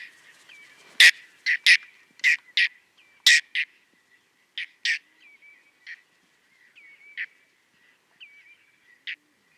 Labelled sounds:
Whiskered Tern (Chlidonias hybrida)
- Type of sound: call, flight call
- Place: Saint-Joachim, Loire-Atlantique, Pays de la Loire, France
- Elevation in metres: 0
- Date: 2019-06-09 00:00